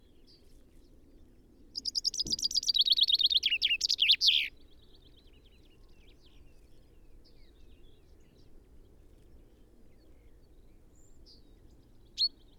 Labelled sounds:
Common Chaffinch (Fringilla coelebs)
- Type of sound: call, song
- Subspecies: coelebs
- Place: Ryedale District, (near West Lutton), North Yorkshire, England, United Kingdom
- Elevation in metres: 100
- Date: 2019-04-23 06:41